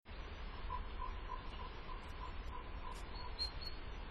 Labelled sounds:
Northern Raven (Corvus corax)
- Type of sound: call
- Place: Lopeník, Uherské Hradiště, Zlínský kraj, Czech Republic
- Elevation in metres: 600
- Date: 2019-02-16 07:00